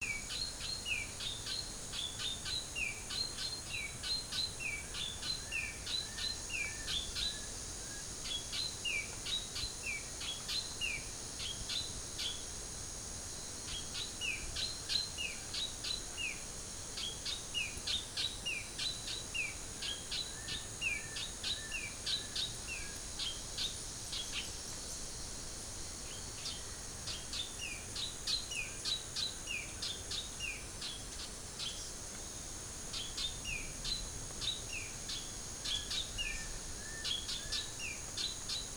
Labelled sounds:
Yellow-backed Oriole (Icterus chrysater)
- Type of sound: call
- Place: San Francisco Nature Reserve, Torti, Panama
- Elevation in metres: 320
- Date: 2017-05-13 09:17